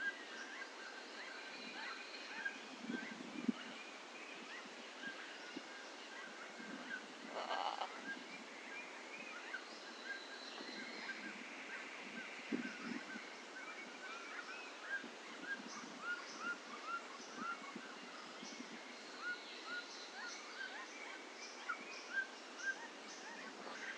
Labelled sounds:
Red-and-green Macaw (Ara chloropterus)
- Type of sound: call